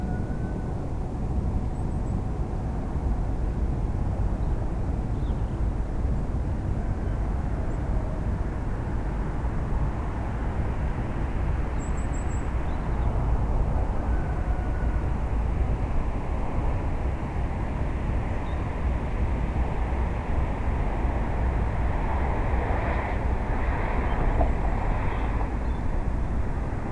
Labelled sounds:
Goldcrest (Regulus regulus)
- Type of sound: nocturnal flight call
- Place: Fléron, Liège, Wallonie, Belgium
- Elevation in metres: 200
- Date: 2023-11-12 05:54